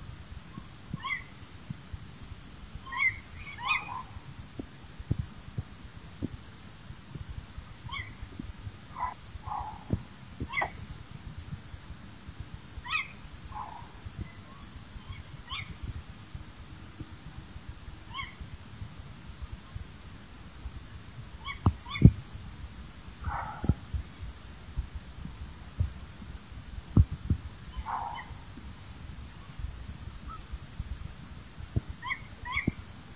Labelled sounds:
Tawny Owl (Strix aluco)
- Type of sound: alarm call